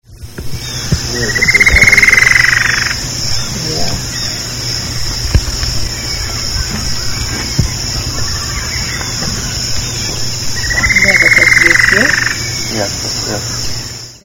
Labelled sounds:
Spot-backed Antwren (Herpsilochmus dorsimaculatus)
- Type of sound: song
- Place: ZF2 Tower, ca 60 km north of Manaus, Brazil
- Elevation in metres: 60
- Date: 2007-08-06 07:00